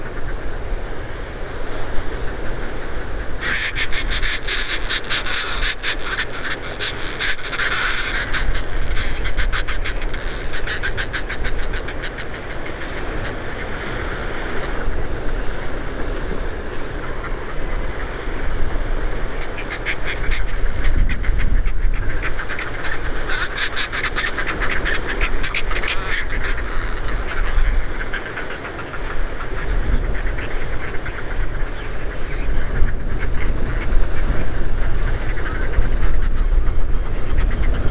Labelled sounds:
Northern Fulmar (Fulmarus glacialis)
- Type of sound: call
- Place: Tory Island, County Donegal, County Donegal, Ireland
- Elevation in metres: 10
- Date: 2021-06-06 13:00